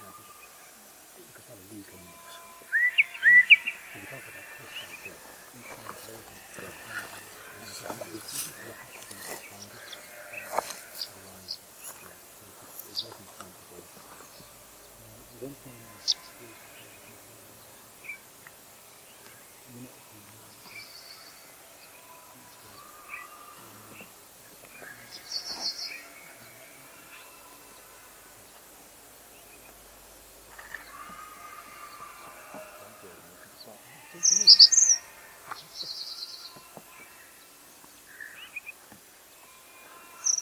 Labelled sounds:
Kessler's Thrush (Turdus kessleri)
- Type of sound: song